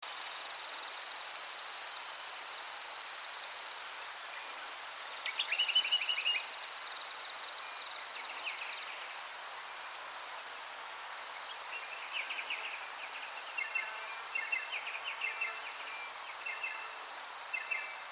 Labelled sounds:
Western Whistler (Pachycephala fuliginosa)
- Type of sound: call
- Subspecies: occidentalis
- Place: Narrogin, WA, Australia
- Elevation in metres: 350
- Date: 2009-10-20